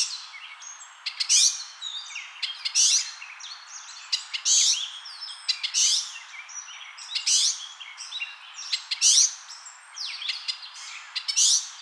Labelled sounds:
Common Starling (Sturnus vulgaris)
- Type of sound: song